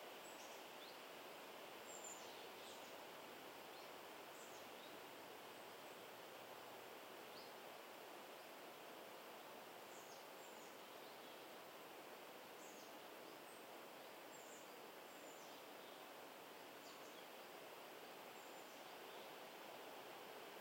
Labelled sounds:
Marsh Tit (Poecile palustris)
- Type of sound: call